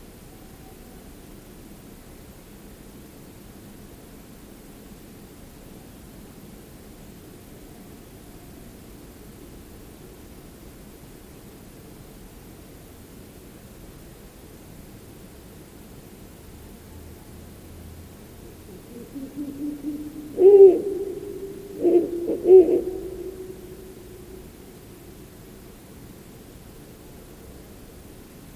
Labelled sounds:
Ural Owl (Strix uralensis)
- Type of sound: song